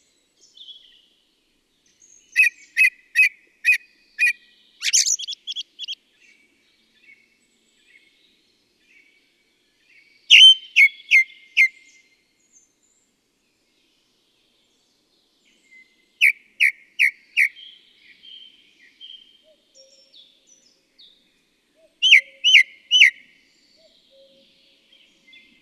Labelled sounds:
Ring Ouzel (Turdus torquatus)
- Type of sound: song